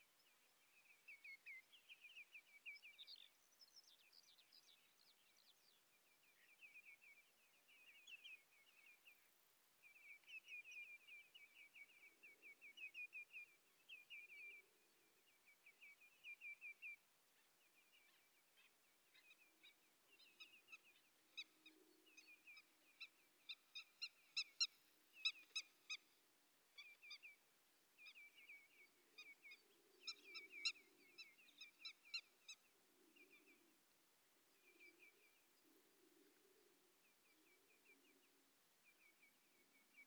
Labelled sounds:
Common Greenshank (Tringa nebularia)
- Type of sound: call